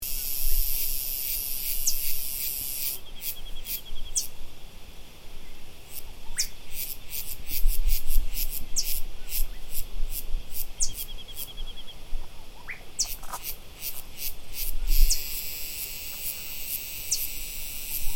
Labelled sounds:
Green Honeycreeper (Chlorophanes spiza)
- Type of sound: song
- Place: Heliconia, Antioquia, Colombia
- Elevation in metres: 1900
- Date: 2017-07-01 07:00
- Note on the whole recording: Second cut of the same male as XC457547. But in this case ome minute later